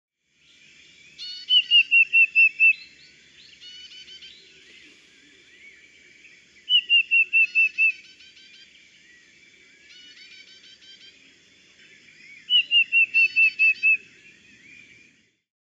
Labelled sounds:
Little Bronze Cuckoo (Chrysococcyx minutillus)
- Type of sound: song
- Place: Kuala Selangor, Selangor, Malaysia
- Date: 2014-06-08 07:15